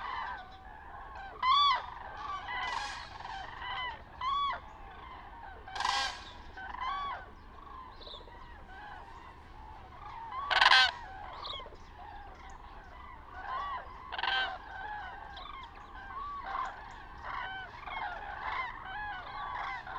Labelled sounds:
Common Crane (Grus grus)